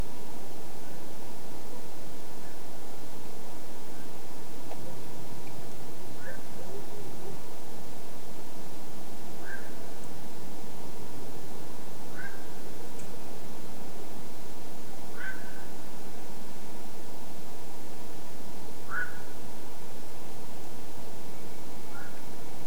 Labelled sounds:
Black-crowned Night Heron (Nycticorax nycticorax)
- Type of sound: nocturnal flight call
- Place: Beaumont-lès-Valence, Drôme, Auvergne-Rhône-Alpes, France
- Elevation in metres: 150
- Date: 2020-04-14 01:12